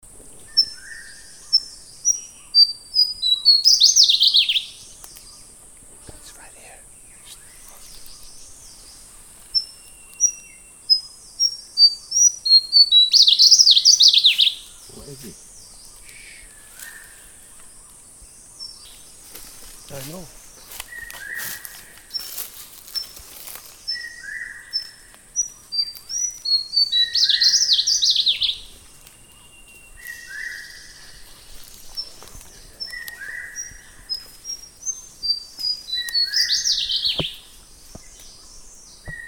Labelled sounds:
Slaty-bellied Tesia (Tesia olivea)
- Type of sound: song
- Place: Doi Inthanon National Park, Km 34.5 Trail, Thailand
- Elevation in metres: 1600
- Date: 2024-01-22 08:00